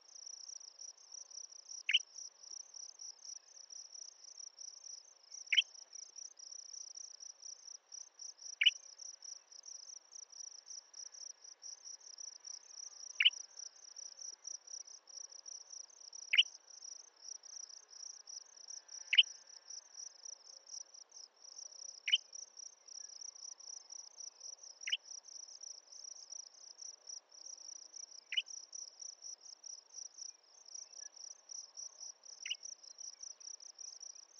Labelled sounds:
Western Meadowlark (Sturnella neglecta)
- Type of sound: call